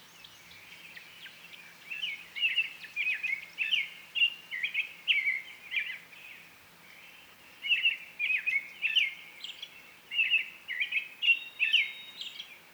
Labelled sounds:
American Robin (Turdus migratorius)
- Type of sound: song